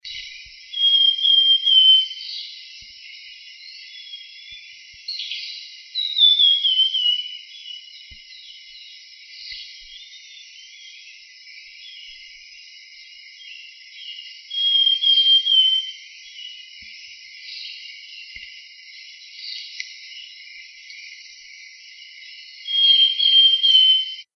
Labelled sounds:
White-tailed Flycatcher (Cyornis concretus)
- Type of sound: song
- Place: Kaeng Krachan National Park, Thailand
- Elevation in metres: 300
- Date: 2013-03-08 08:00
- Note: I heard what I thought was Spot-necked Babbler. I recorded the song and played it back when a pair of White-tailed Flycatchers showed up much to my surprise. I have only seen this species once before and that was a lot higher up and many years ago